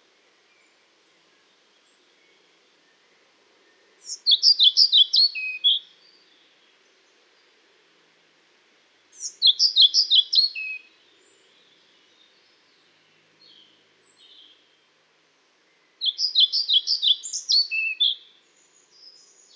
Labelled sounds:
European Pied Flycatcher (Ficedula hypoleuca)
- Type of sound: song